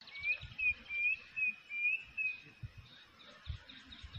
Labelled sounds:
Klaas's Cuckoo (Chrysococcyx klaas)
- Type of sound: song
- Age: adult
- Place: Mandegee farm, Kenya
- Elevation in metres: 1500
- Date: 0202-12-22 13:54
- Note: heard on top of a tree